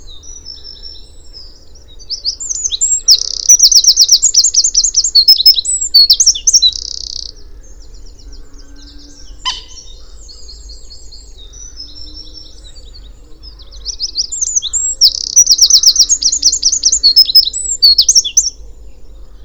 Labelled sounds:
Eurasian Wren (Troglodytes troglodytes)
- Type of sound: song